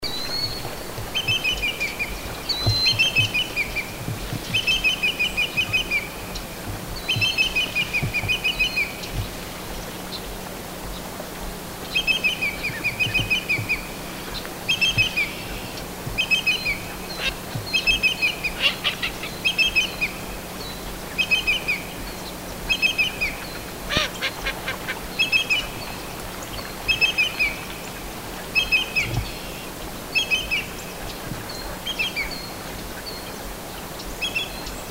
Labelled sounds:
Greater Yellowlegs (Tringa melanoleuca)
- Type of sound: alarm call
- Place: Bayou La Batre Ponds, ACBT 50, Bayou La Batre, Alabama, United States
- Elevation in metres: 20
- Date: 2010-10-17
- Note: Originally loaded as a Lesser Yellowlegs I've changed this to Greater after comments by Nathan Pieplow. Birds were seen in flight after being spooked by something and landed on the far side of a marsh. Comparing the notes in sonograms they appear more like Greater so have changed the ID. Not sure of the duck in the background, possible Mallard or American Black Duck